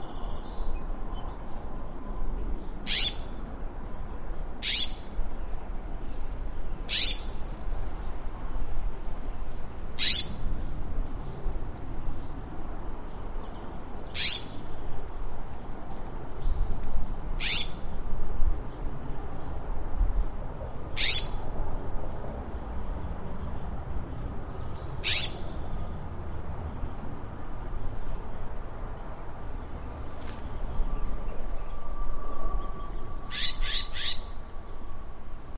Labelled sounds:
California Scrub Jay (Aphelocoma californica)
- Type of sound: call